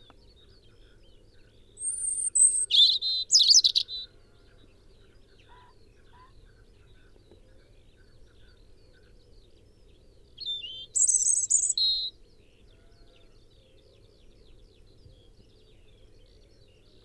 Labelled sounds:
European Robin (Erithacus rubecula)
- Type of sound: song